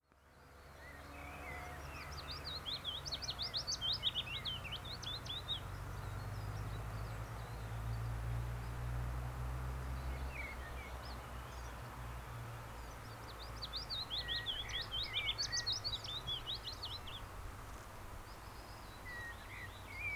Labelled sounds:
Willow Warbler (Phylloscopus trochilus)
- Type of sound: song
- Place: Nationalpark Schwarzwald, Baden-Württemberg, Germany
- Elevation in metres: 1000
- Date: 2017-05-20 17:16